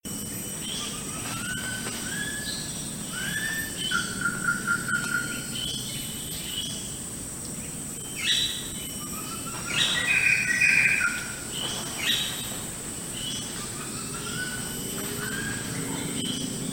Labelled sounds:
Changeable Hawk-Eagle (Nisaetus cirrhatus)
- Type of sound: call
- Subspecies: limnaeetus
- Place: Ayer Hitam Forest Reserve, Puchong, Selangor, Malaysia
- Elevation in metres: 50
- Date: 2021-04-18 17:25